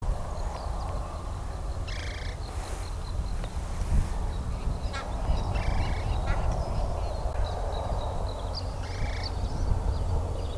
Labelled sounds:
Pallid Harrier (Circus macrourus)
- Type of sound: flight call, song
- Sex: male
- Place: Khromtau District, Aktobe, Kazakhstan
- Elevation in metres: 260
- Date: 2014-04-28 07:00